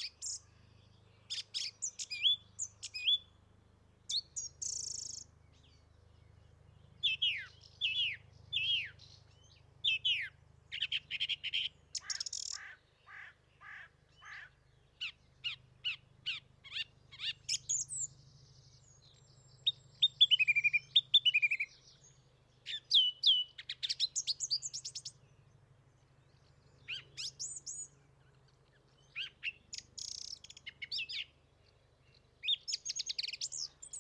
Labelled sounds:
Song Thrush (Turdus philomelos)